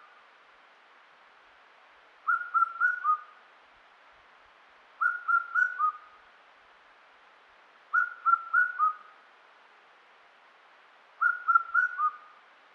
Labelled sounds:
Indian Cuckoo (Cuculus micropterus)
- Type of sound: song